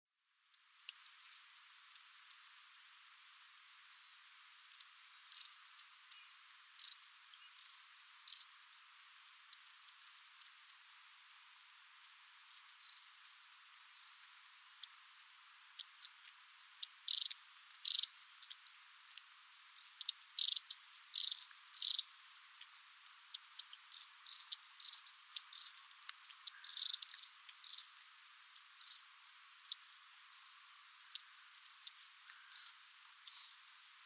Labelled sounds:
Long-tailed Tit (Aegithalos caudatus)
- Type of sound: call
- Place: Lümanda vald, Saaremaa, Estonia
- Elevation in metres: 0
- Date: 2017-11-07 09:33